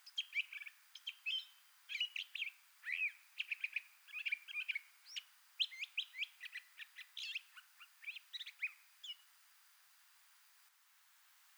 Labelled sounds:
Curve-billed Thrasher (Toxostoma curvirostre)